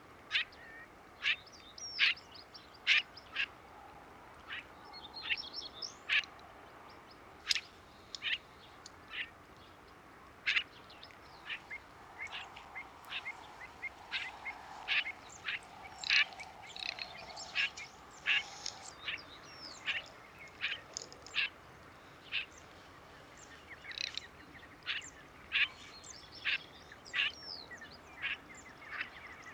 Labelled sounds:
Garganey (Spatula querquedula)
- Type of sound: call, flight call
- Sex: female
- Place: Arrondissement d'Arles (near Arles), Bouches-du-Rhone, Provence-Alpes-Côte d'Azur, France
- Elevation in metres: 0
- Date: 2023-04-07 08:30